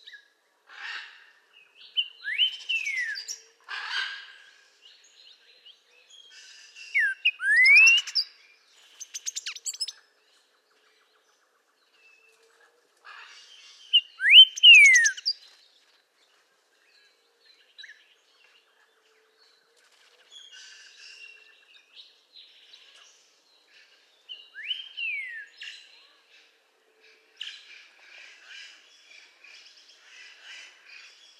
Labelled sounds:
Cinnamon-bellied Saltator (Saltator grandis)